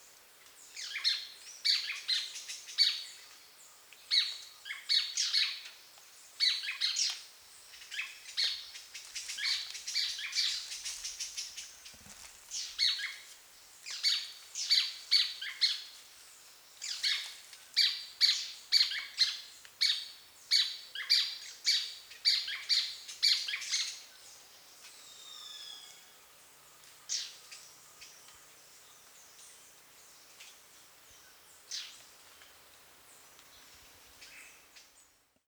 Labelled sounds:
Blue Manakin (Chiroxiphia caudata)
- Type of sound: alarm call